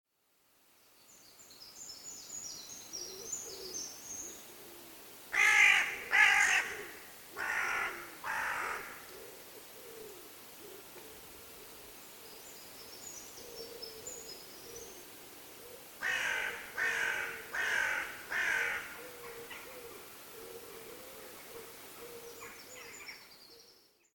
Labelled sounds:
Carrion Crow (Corvus corone)
- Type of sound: call, flight call
- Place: Isle of Wight (near Ventnor), Isle of Wight, England, United Kingdom
- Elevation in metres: 90
- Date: 2020-07-26 04:58